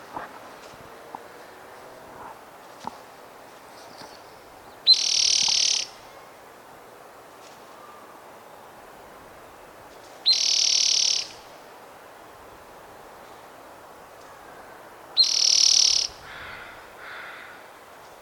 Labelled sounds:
Spotted Towhee (Pipilo maculatus)
- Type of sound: song
- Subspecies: oregonus
- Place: Vancouver Island (near Victoria), Capital, British Columbia, Canada
- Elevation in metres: 20
- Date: 2021-04-21 17:00